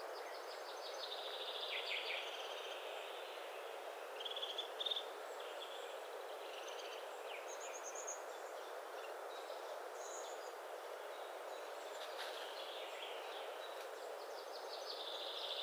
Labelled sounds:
European Crested Tit (Lophophanes cristatus)